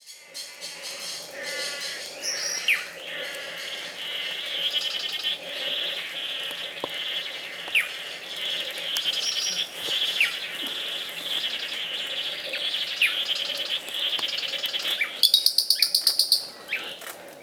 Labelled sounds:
Blue Manakin (Chiroxiphia caudata)
- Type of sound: call
- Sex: male
- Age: adult, juvenile
- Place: Tapiraí, São Paulo, Brazil
- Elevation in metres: 750
- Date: 2023-11-08 08:00